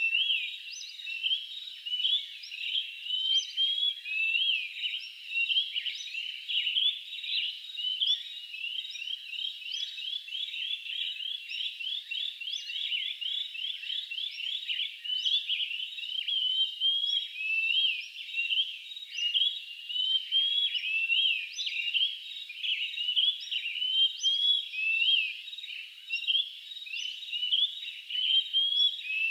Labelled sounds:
Greater Pewee (Contopus pertinax)
- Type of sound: dawn song